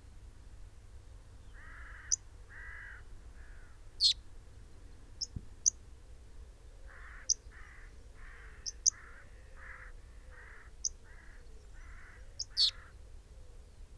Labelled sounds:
Corn Bunting (Emberiza calandra)
- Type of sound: call